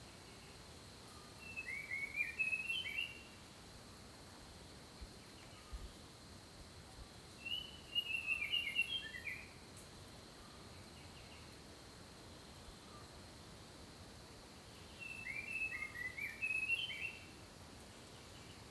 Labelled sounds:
Pale Blue Flycatcher (Cyornis unicolor)
- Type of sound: song